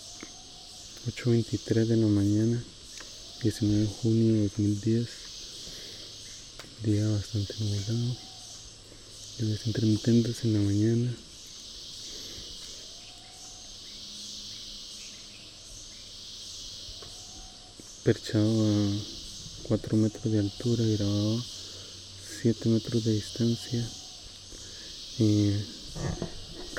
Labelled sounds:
Long-billed Hermit (Phaethornis longirostris)
- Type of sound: song